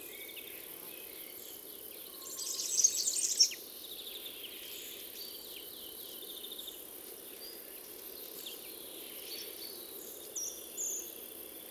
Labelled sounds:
European Serin (Serinus serinus)
- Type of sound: song